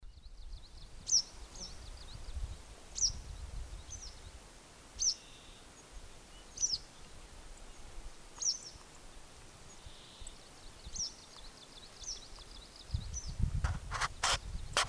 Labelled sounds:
Eastern Yellow Wagtail (Motacilla tschutschensis)
- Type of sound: alarm call
- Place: Bystrinsky District, Kamchatka Krai, Russian Federation
- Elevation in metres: 700
- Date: 2012-07-06